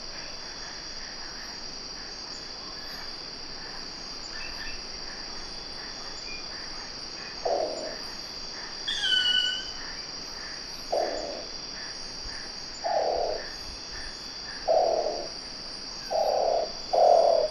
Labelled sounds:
West Solomons Owl (Athene jacquinoti)
- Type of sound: song